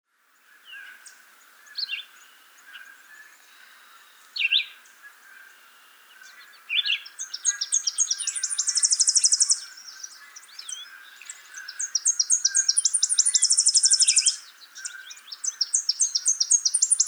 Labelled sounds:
Philadelphia Vireo (Vireo philadelphicus)
- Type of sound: call, song
- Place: Réserve nationale de faune du cap Tourmente, La Côte-de-Beaupré, Québec, Canada
- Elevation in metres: 0
- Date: 2015-05-17 09:41
- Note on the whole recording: One individual singing from mid-level. Another individual approaches which leads to an aggressive interaction. Habitat: shrubland, mature deciduous forest, swamp